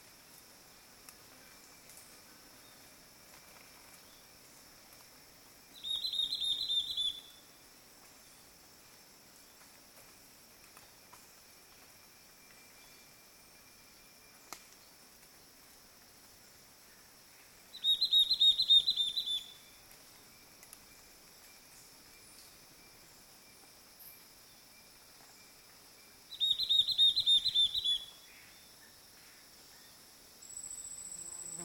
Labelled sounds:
Ferruginous-backed Antbird (Myrmoderus ferrugineus)
- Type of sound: song